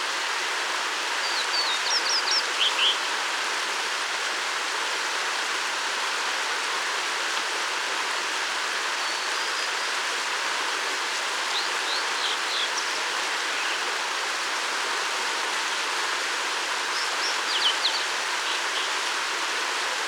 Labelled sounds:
Brown Dipper (Cinclus pallasii)
- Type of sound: song